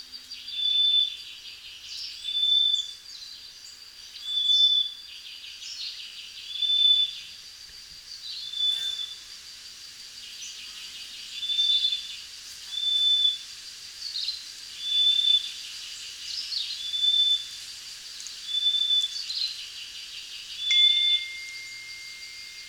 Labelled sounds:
Tawny-crowned Greenlet (Tunchiornis ochraceiceps)
- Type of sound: song